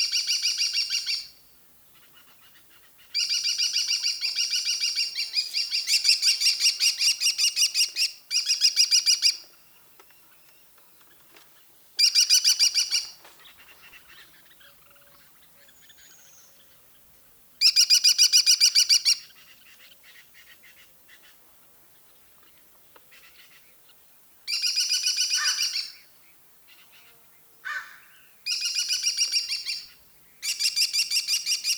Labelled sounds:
American Kestrel (Falco sparverius)